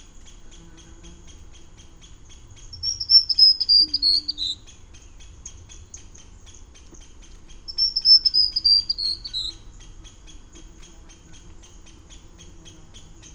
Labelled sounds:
Squamate Antbird (Myrmoderus squamosus)
- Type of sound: song